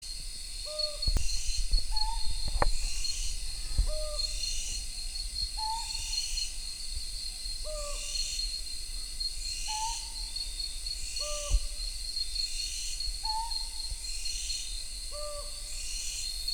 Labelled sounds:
Little Sumba Hawk-Owl (Ninox sumbaensis)
- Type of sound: call
- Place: Sumba - forest patch km 51, Indonesia
- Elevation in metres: 650
- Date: 2011-06-21 20:00